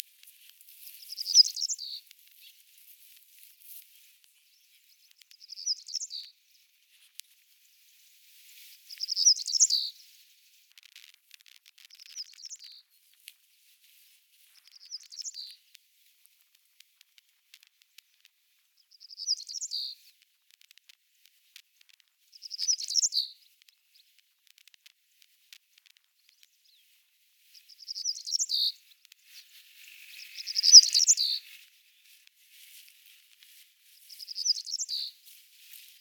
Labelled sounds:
Cinnamon-breasted Bunting (Emberiza tahapisi)
- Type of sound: song
- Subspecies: septemstriata
- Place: North Shewa, Amhara, Ethiopia
- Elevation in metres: 2100
- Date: 2019-10-23 10:30